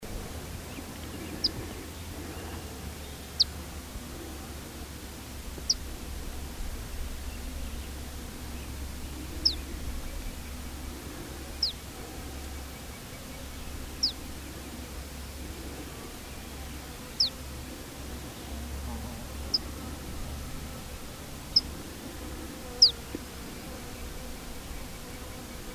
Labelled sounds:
Rufous-collared Sparrow (Zonotrichia capensis)
- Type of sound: call
- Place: Chuquisaca: Virquipampa Campamento, 14.2 km SE Padilla, Bolivia
- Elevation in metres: 2630
- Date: 2023-01-16 08:08